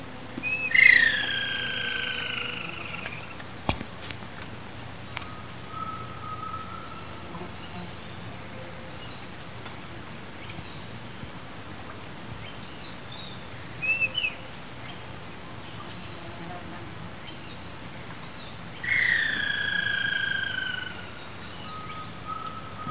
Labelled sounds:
Zimmer's Woodcreeper (Dendroplex kienerii)
- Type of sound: song
- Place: Laguna Tarapoto, Puerto Nariño, Amazonas, Colombia
- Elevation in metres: 80
- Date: 2021-07-07 10:40